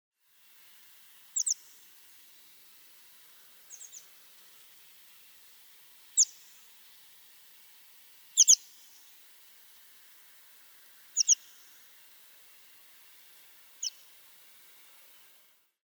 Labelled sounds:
Buff-bellied Pipit (Anthus rubescens)
- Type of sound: flight call
- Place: Fiesta Island, San Diego, California, United States
- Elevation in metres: 0
- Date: 2012-11-27 07:13